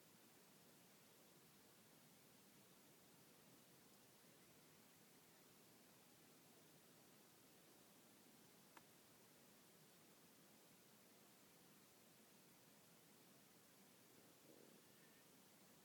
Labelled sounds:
Noisy Scrubbird (Atrichornis clamosus)
- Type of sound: song